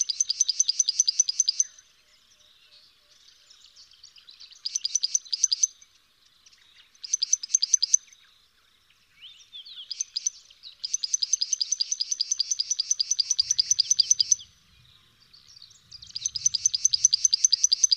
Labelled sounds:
Black-chested Prinia (Prinia flavicans)
- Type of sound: song